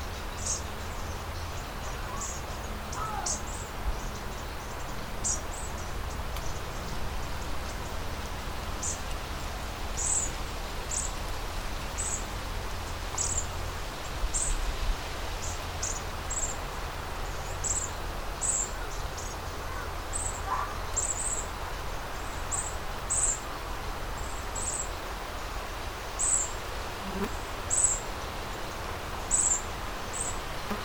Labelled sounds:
American Bushtit (Psaltriparus minimus)
- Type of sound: call